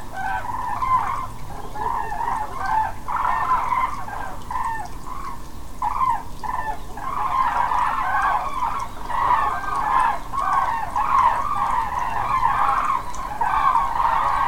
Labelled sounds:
Common Crane (Grus grus)